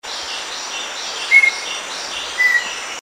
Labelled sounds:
Black-faced Antthrush (Formicarius analis)
- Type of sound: song
- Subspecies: hoffmanni
- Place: Bosque del Rio Tigre Lodge, Osa Peninsula, Costa Rica
- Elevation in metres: 100
- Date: 2012-07-02
- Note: two note song